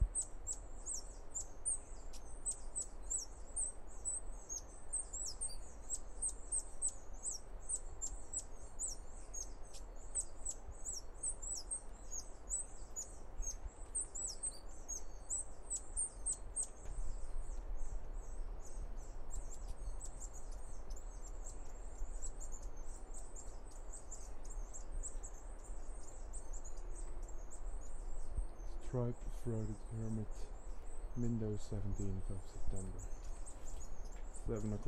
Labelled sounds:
Stripe-throated Hermit (Phaethornis striigularis)
- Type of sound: song